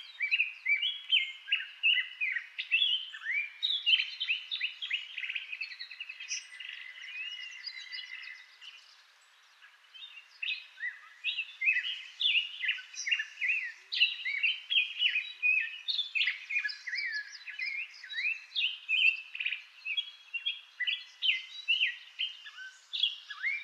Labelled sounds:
Black-headed Grosbeak (Pheucticus melanocephalus)